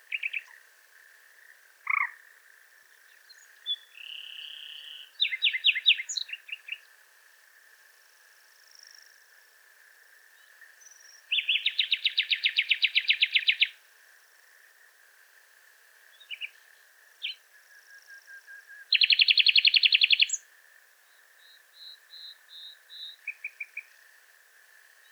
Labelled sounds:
Common Nightingale (Luscinia megarhynchos)
- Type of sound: song